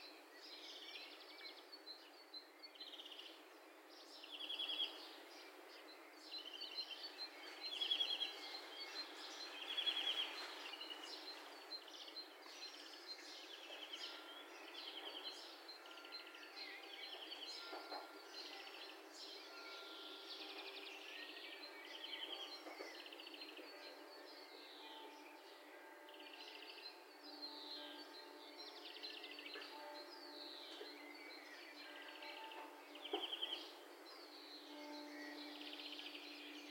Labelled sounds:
House Sparrow (Passer domesticus)